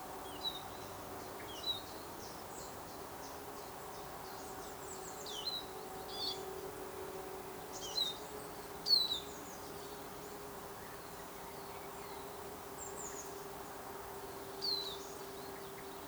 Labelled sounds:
Eurasian Siskin (Spinus spinus)
- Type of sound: call
- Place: Aichtal, Stuttgart, Baden-Württemberg, Germany
- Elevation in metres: 380
- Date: 2023-10-02 09:30